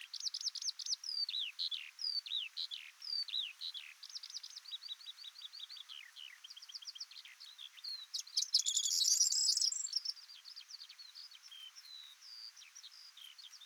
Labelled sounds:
Corn Bunting (Emberiza calandra)
- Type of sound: song
- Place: Wetteraukreis (near Reichelsheim (Wetterau)), Darmstadt, Hessen, Germany
- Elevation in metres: 120
- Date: 2020-05-10 16:00